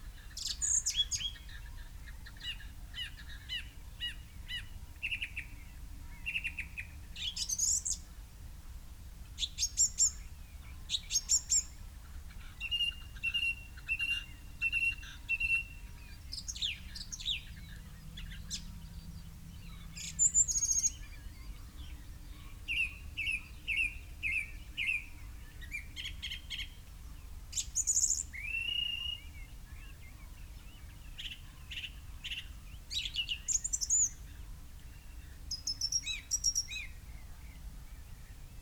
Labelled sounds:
Song Thrush (Turdus philomelos)
- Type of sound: song